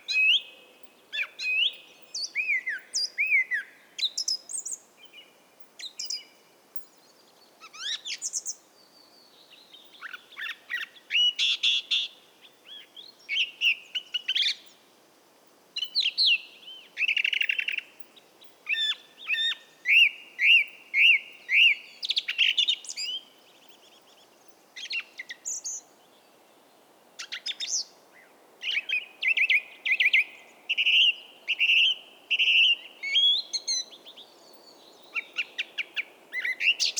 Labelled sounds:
Song Thrush (Turdus philomelos)
- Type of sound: song